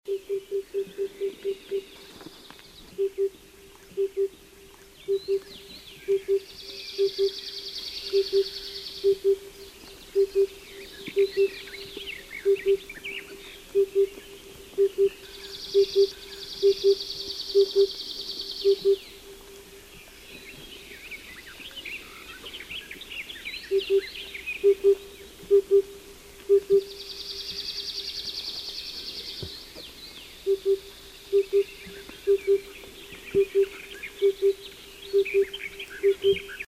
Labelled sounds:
Oriental Cuckoo (Cuculus optatus)
- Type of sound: song
- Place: Ust-Kulom, Komi Republic, Russian Federation
- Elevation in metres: 150
- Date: 2002-06-12 03:00